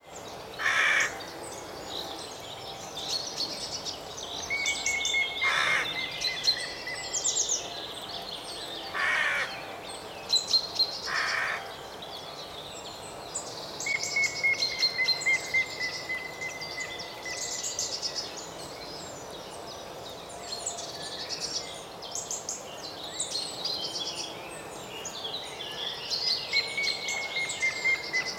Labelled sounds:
Grey-headed Woodpecker (Picus canus)
- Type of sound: song
- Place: Offenbach (near Dietzenbach), Darmstadt, Hessen, Germany
- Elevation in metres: 160
- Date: 2019-04-21 10:30